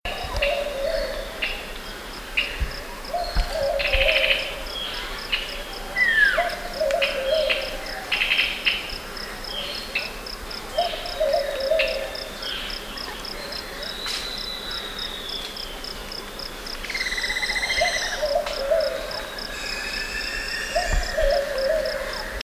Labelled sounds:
Fasciated Antshrike (Cymbilaimus lineatus)
- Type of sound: call
- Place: Bolpebra, Nicolas Suarez, Pando Department, Bolivia
- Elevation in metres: 280
- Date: 2019-08-15 08:23
- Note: There is a the ticking sound in the beginning and ratling sound at the end which we could not identify. It may be of 2 different species?